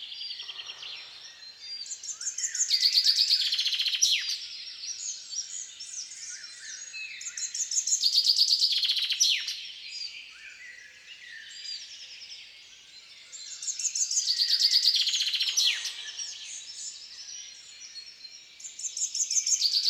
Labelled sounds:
Common Chaffinch (Fringilla coelebs)
- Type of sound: song